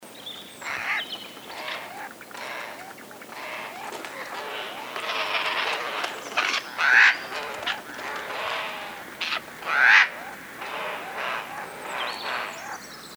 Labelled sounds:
Eurasian Jay (Garrulus glandarius)
- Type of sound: call
- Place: Pla dels ocells_PN Montserrat_Catalunya, Spain
- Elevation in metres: 800
- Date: 2010-04-06 11:47
- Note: a group of 3 birds